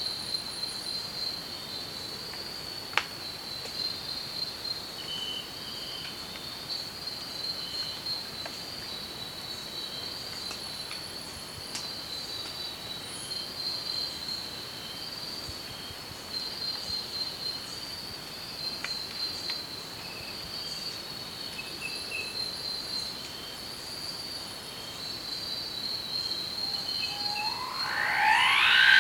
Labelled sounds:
Wattled Guan (Aburria aburri)
- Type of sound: song